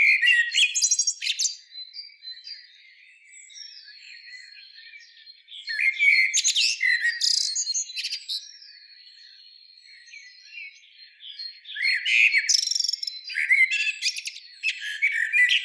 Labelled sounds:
Common Blackbird (Turdus merula)
- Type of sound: song